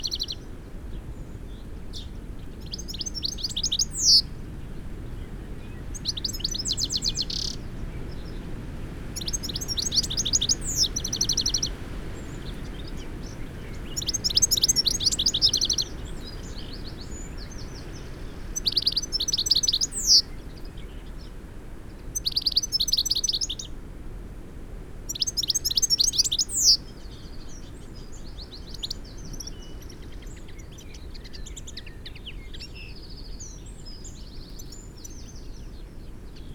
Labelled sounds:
European Goldfinch (Carduelis carduelis)
- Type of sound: call, song
- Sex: male
- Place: Ryedale District (near Helperthorpe), North Yorkshire, England, United Kingdom
- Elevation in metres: 80
- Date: 2012-04-27 07:04
- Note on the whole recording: Goldfinch soundscape ... not filtered ... parabolic ... windblast